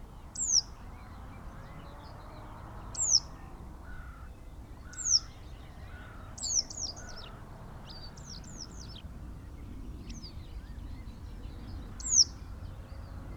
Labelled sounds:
Western Yellow Wagtail (Motacilla flava)